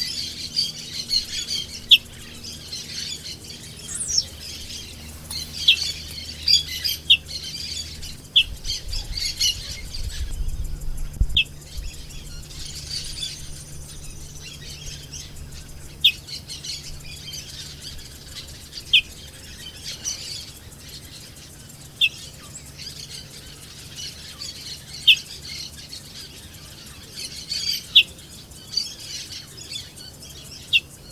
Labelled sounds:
Rusty-collared Seedeater (Sporophila collaris)
- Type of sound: call